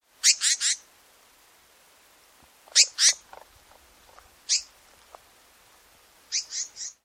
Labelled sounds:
Blue-mantled Crested Flycatcher (Trochocercus cyanomelas)
- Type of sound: call
- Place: Southwell, near Kenton on Sea, Eastern Cape, South Africa
- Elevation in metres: 200
- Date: 2021-06-15 11:27